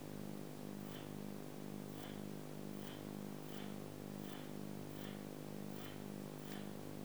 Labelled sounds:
Werner's Bush-cricket (Rhacocleis werneri)
- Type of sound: calling song
- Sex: male
- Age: adult
- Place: Evia, environs of Katheni NE Halkida, Greece
- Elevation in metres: 300
- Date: 1986-08-24
- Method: studio recording
- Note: Filename: ptwe8607_250.wav; light: position-detection lamp?; tape no.: R86-7; unbeklebt; in Gazekaefig aufgenommen; Mikroentfernung 8 cm